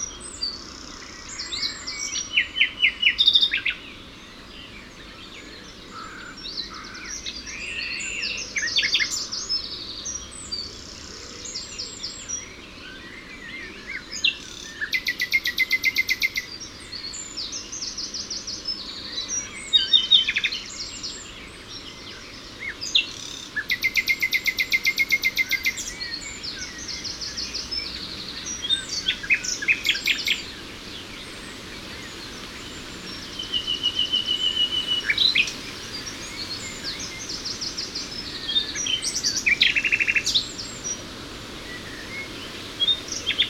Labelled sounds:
Common Nightingale (Luscinia megarhynchos)
- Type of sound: song